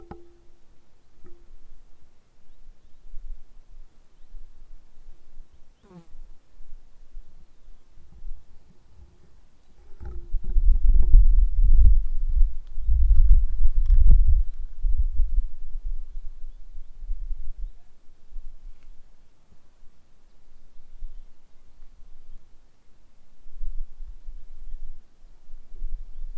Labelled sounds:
Azara's Spinetail (Synallaxis azarae)
- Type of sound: call, song
- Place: Yarumal, Antioquia, Colombia
- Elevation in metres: 2700
- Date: 2016-04-16 07:30
- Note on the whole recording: same pair than in the recording XC332159. But this time ( perhaps male) singing with a high pitch